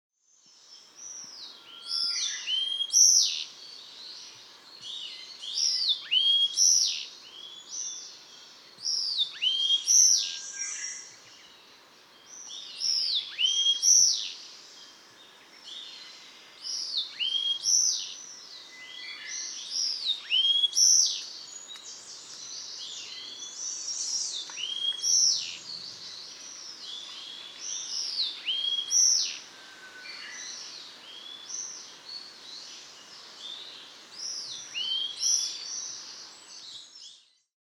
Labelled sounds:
Owston's Tit (Sittiparus owstoni)
- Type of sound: song
- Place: Tairo-Ike, Miyakejima, Japan
- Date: 2015-05-21 11:00